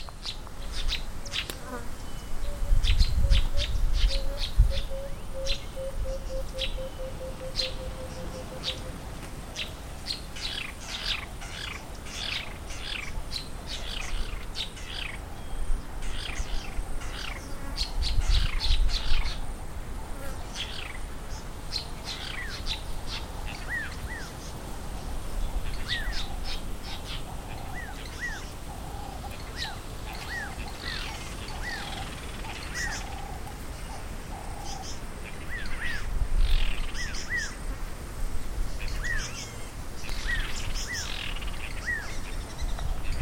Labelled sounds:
Black-backed Puffback (Dryoscopus cubla)
- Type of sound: call
- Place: Manyoni, Singida, Tanzania
- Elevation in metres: 1400
- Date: 2014-08-30 16:35
- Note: Several calling and interacting